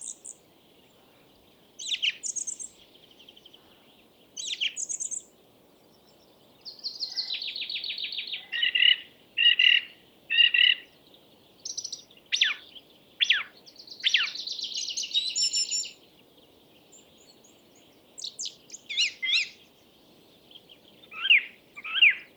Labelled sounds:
Song Thrush (Turdus philomelos)
- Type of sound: song